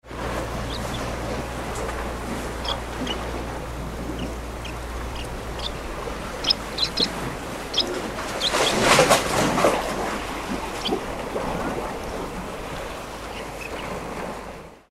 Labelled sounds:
Purple Sandpiper (Calidris maritima)
- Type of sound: call
- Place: Buitenhaven Scheveningen, Den Haag, ZH, Netherlands
- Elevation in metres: 2
- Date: 2011-03-28 10:45
- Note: Group resting on breakwater. [52.102, 4.254]